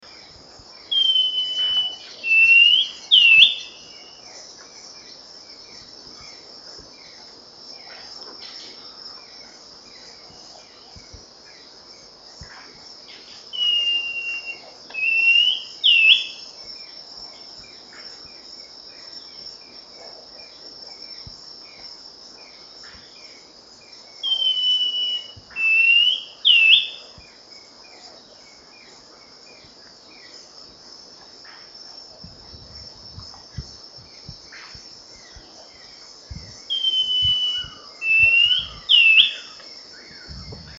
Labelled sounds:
Brown-winged Schiffornis (Schiffornis turdina)
- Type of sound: song
- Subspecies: amazonum
- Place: Parque Nacional da Amazonia, Itaituba, State of Pará, Brazil
- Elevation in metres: 110
- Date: 2003-07-06 09:00